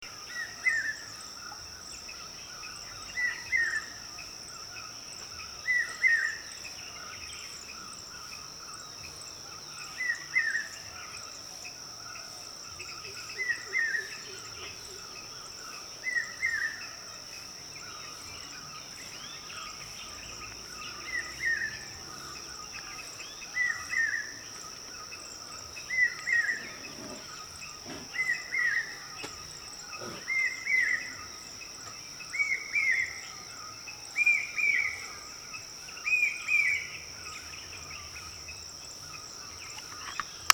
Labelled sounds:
Common Hawk-Cuckoo (Hierococcyx varius)
- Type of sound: song
- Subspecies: ciceliae
- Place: Sinharaja Forest Reserve, Sri Lanka
- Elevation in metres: 650
- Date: 2014-02-05 08:00